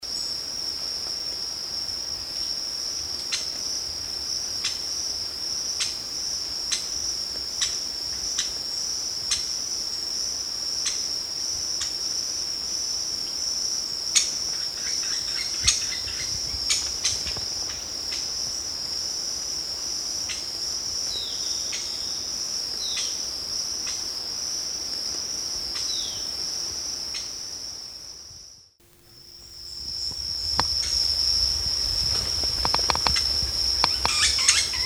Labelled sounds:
Smoky-brown Woodpecker (Leuconotopicus fumigatus)
- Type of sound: call
- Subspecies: fumigatus
- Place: Morona-Santiago: w-slope Cord. de Cutucú, Ecuador
- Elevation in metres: 1700
- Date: 2002-08-19 11:00